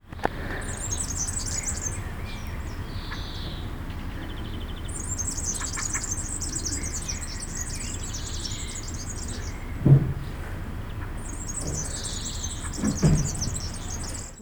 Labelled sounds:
European Serin (Serinus serinus)
- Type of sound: song
- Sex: male
- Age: adult
- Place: Kokošovce, Prešov, Prešovský kraj, Slovakia
- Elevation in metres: 440
- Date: 2022-04-18 07:30